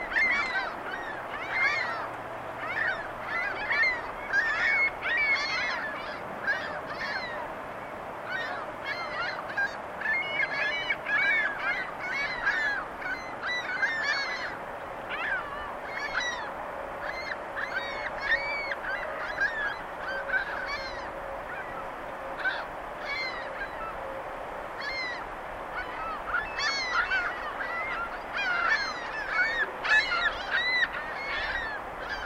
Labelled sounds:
Ring-billed Gull (Larus delawarensis)
- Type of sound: call